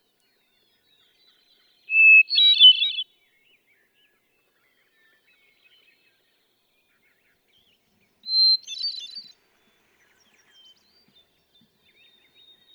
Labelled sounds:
Hermit Thrush (Catharus guttatus)
- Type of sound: song